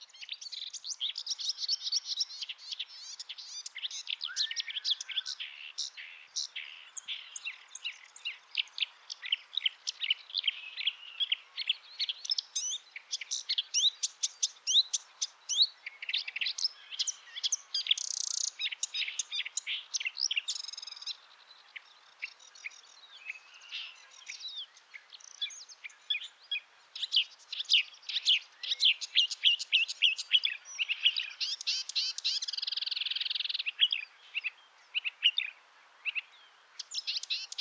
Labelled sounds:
Marsh Warbler (Acrocephalus palustris)
- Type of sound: song